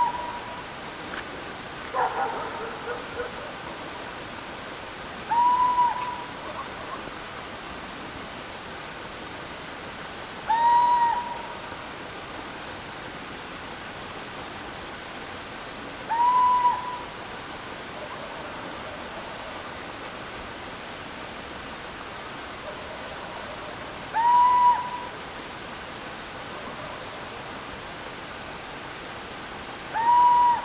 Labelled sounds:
Little Owl (Athene noctua)
- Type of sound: song